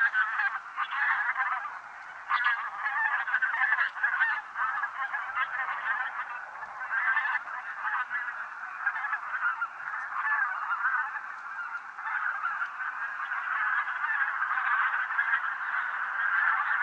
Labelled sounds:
Taiga Bean Goose (Anser fabalis)
- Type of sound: call